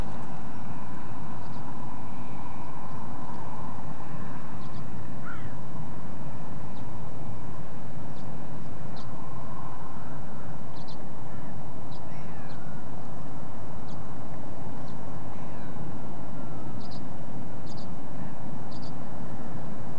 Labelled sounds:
Lesser Redpoll (Acanthis cabaret)
- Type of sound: flight call
- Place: Ballyvoge, Cork, County Cork, Ireland
- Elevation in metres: 50
- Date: 2021-10-29 08:00